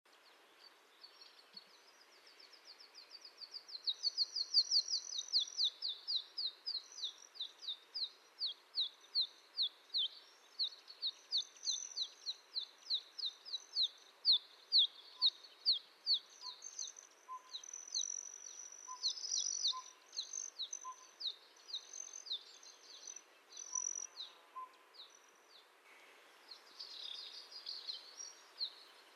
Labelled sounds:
Violet-green Swallow (Tachycineta thalassina)
- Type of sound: flight call
- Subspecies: thalassina
- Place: Heliograph Peak, Pinaleno Mtns, Graham County, Arizona, United States
- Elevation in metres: 2700
- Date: 2015-06-04 06:22
- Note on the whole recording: several intervals shortened after 0:50 also including 1:27 and 1:29; one or two birds in flight, circling about, not clearly strafing the Glaucidium, but potentially also responding at some level to it